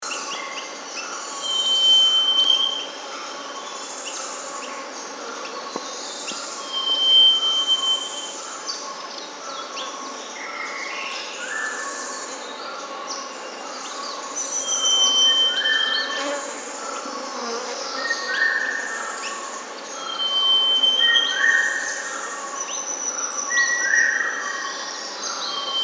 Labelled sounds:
Green Cochoa (Cochoa viridis)
- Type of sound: song
- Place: Mishmi, rd up to Muyudia c1500-1700m, Arunachal Pradesh, India
- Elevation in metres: 1500
- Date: 2013-04-09 15:53
- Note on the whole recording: Same individual as on XC157706